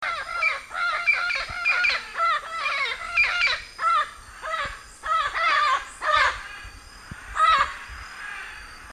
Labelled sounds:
Turquoise-fronted Amazon (Amazona aestiva)
- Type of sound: Call
- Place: Dianópolis, Tocantins State, Brazil
- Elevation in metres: 600
- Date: 2008-05-23 17:35